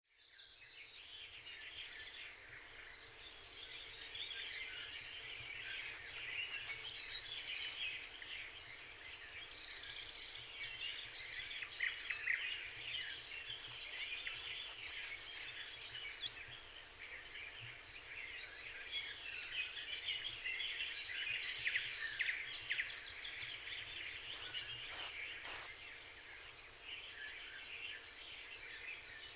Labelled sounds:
Eurasian Treecreeper (Certhia familiaris)
- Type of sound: call, song
- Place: Klosterkær, Skanderborg, Horsens Municipality, Central Denmark Region, Denmark
- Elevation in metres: 20
- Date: 1985-05-27 06:00